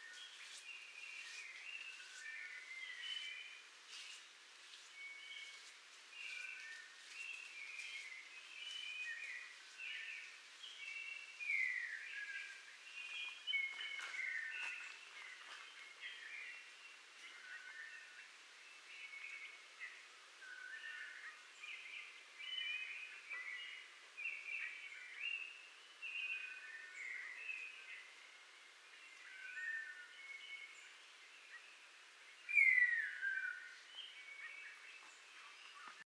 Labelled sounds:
Long-tailed Manakin (Chiroxiphia linearis)
- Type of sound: call